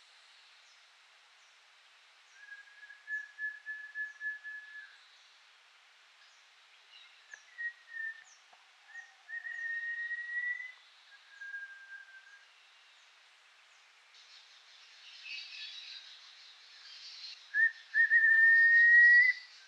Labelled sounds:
Western Striolated Puffbird (Nystalus obamai)
- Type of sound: call